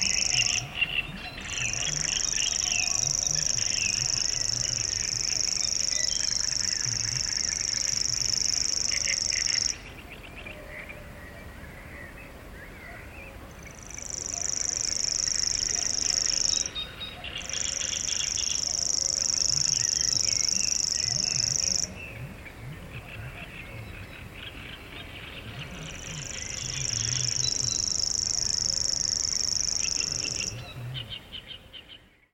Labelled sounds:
Common Grasshopper Warbler (Locustella naevia)
- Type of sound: song